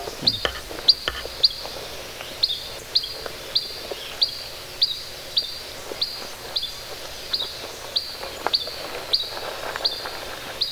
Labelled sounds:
Black-capped Flycatcher (Empidonax atriceps)
- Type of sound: song
- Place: Bajo Gloria, Genesis II Natural Area, Costa Rica
- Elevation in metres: 2300
- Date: 1992-03-23 06:30